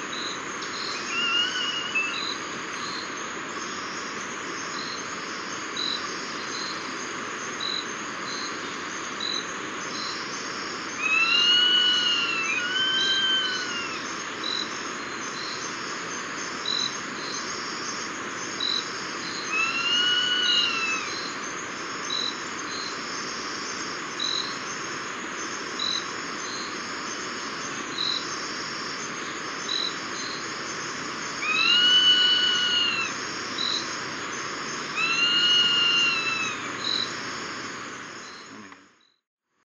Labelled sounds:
Black Sparrowhawk (Accipiter melanoleucus)
- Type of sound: call